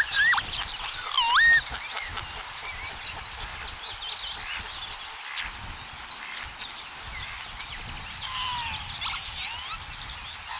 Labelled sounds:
Northern Lapwing (Vanellus vanellus)
- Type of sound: call